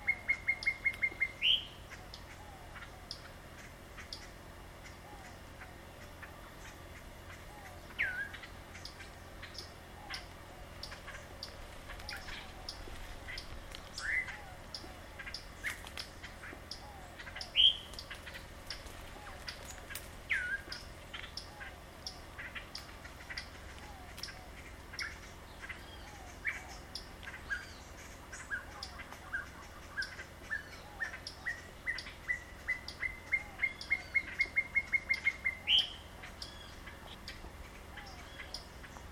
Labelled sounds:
Black-striped Sparrow (Arremonops conirostris)
- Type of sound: song